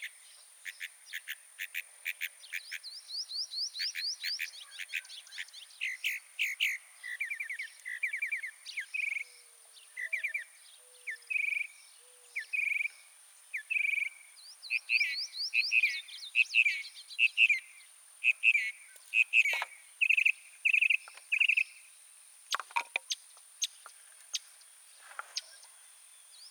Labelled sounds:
Northern Mockingbird (Mimus polyglottos)
- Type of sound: song